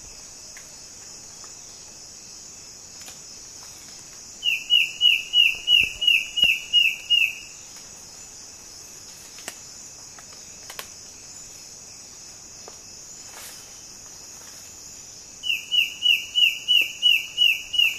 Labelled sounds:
Black-headed Antbird (Percnostola rufifrons)
- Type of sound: song